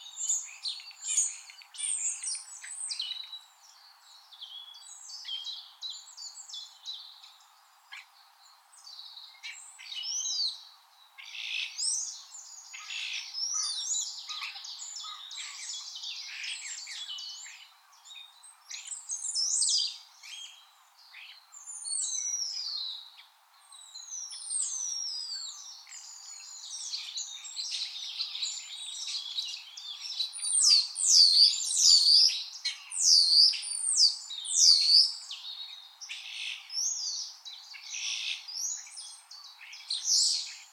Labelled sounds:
Common Starling (Sturnus vulgaris)